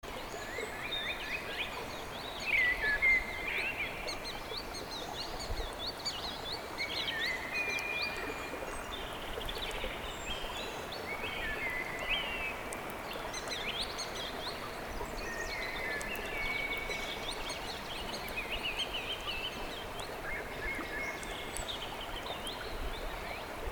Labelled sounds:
Green Sandpiper (Tringa ochropus)
- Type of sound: flight call
- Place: Kiknursky District, Kirovskaya oblast, Russian Federation
- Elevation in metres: 140
- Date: 2014-04-17 05:00